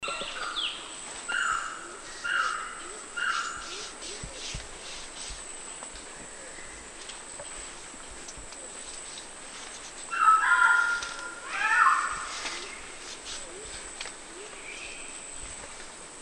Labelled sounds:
Orange-footed Scrubfowl (Megapodius reinwardt)
- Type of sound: song
- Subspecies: reinwardt
- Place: Kwatu Lodge (clearing location), Ketu River (Elevala River tributary), Western Province, Papua New Guinea
- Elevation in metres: 40
- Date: 2015-07-24 14:11